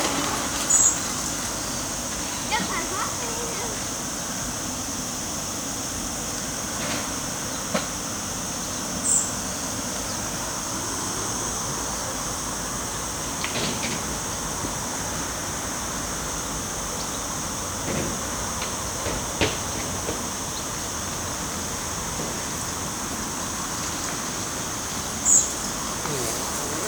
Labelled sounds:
European Robin (Erithacus rubecula)
- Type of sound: call
- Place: Santa Maria (near Tavira), Tavira, Faro, Portugal
- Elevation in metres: 0
- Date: 2019-08-18 19:41